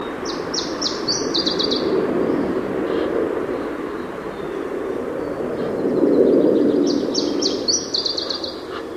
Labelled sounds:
Iberian Chiffchaff (Phylloscopus ibericus)
- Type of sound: song
- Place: De Koog, Texel, Noord-Holland, Netherlands
- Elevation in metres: 10
- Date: 2018-05-11 09:00